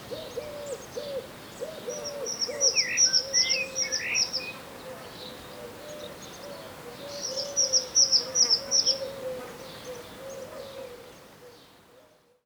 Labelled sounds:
European Crested Tit (Lophophanes cristatus)
- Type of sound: song